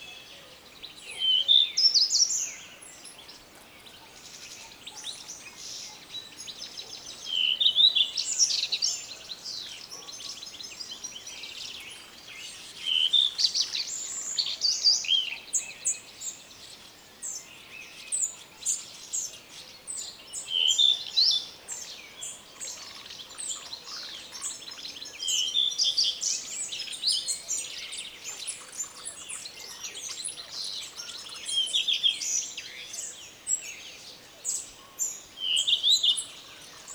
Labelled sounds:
Common Redstart (Phoenicurus phoenicurus)
- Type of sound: song